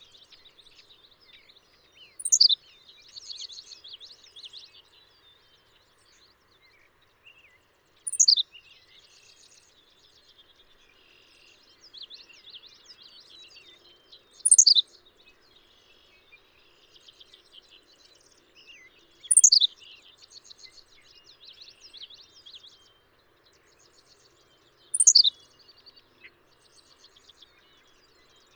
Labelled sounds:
Henslow's Sparrow (Centronyx henslowii)
- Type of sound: song